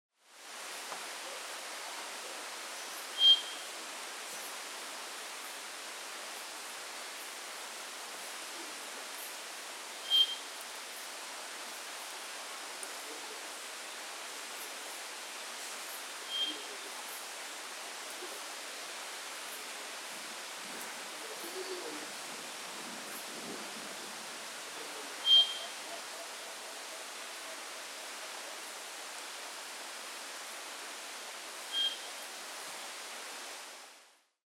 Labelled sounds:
Loria's Satinbird (Cnemophilus loriae)
- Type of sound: song
- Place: Edie Creek, Morobe Province, Papua New Guinea
- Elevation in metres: 2100
- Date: 2011-12-17 15:10